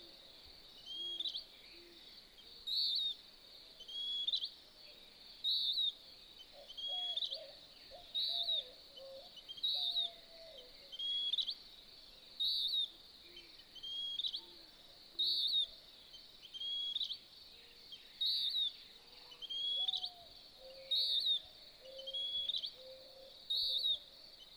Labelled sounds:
Western Wood Pewee (Contopus sordidulus)
- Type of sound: dawn song